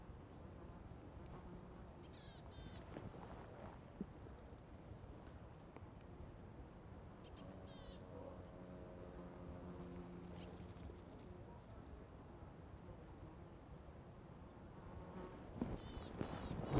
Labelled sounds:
Willow Tit (Poecile montanus)
- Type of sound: call
- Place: Maksymets', Nadvornyans'kyi district, Ivano-Frankivsk Oblast, Ukraine
- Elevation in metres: 1100
- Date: 2023-08-26 18:00